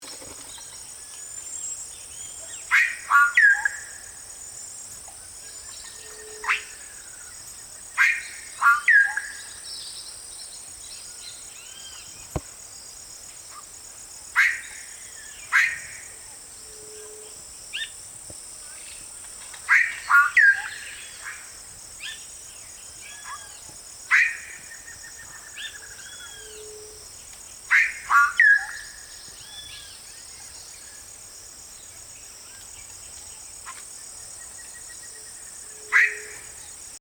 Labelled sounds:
Red-rumped Cacique (Cacicus haemorrhous)
- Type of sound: call
- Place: Reserva Ecológica de Guapi Açu (REGUA), RJ, Brazil
- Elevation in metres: 30
- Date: 2017-08-23 10:00
- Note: Single bird calling from a tree on the edge of a wetland, about 20ft away